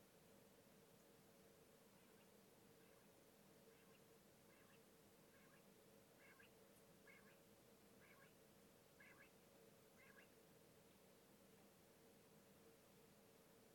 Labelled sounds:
Common Quail (Coturnix coturnix)
- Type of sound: nocturnal flight call
- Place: Coudray, Mayenne, Pays de la Loire, France
- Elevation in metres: 70
- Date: 2020-04-30 05:30